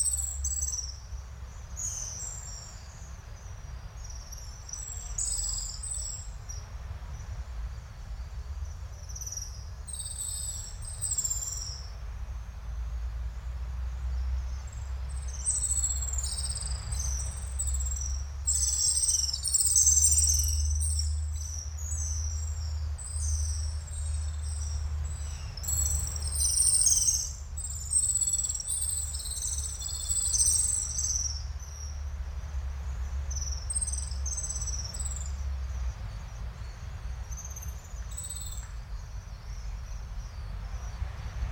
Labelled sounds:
Little Swift (Apus affinis)